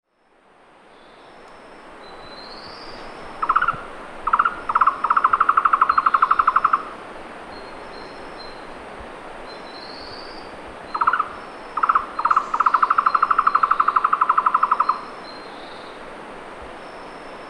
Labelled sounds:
Flame-fronted Barbet (Psilopogon armillaris)
- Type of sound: song
- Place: Gunung Gede National Park, Java, Indonesia
- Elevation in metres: 1350